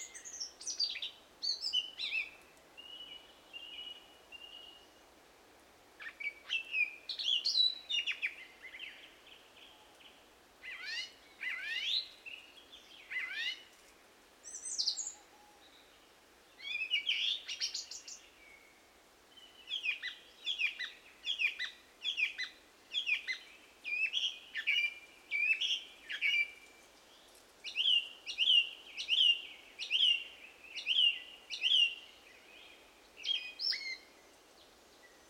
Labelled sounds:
Song Thrush (Turdus philomelos)
- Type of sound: dawn song